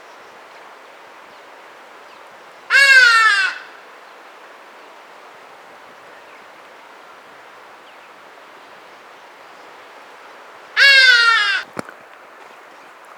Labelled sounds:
Hadada Ibis (Bostrychia hagedash)
- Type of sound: call
- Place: Mpala Research Centre Campsite, Laikipia County, Kenya
- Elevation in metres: 1700
- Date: 2022-08-25 17:30